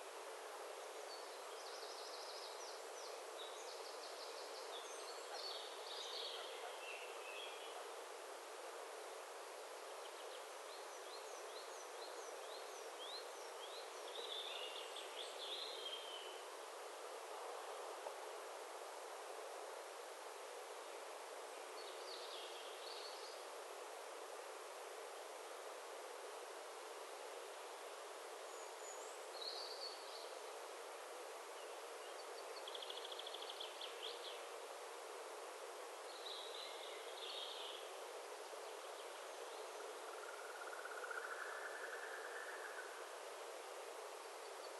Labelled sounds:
Common Cuckoo (Cuculus canorus)